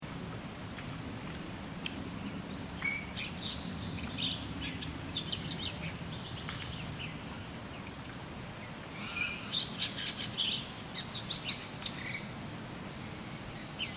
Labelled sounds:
Song Sparrow (Melospiza melodia)
- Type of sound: song
- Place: Moraga, Contra Costa County, California, United States
- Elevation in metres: 140
- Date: 2016-09-11 08:30
- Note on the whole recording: This Song Sparrow was babbling from a few locations within feet of the creek by the green bridge at Valle Vista Staging Area